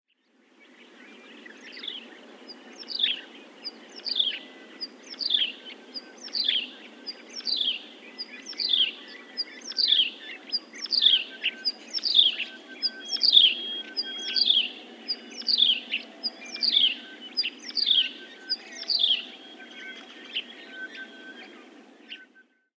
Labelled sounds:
Chirruping Wedgebill (Psophodes cristatus)
- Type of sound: song
- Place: White Cliffs, Central Darling Shire Council, New South Wales, Australia
- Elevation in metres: 160
- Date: 2020-08-25 09:00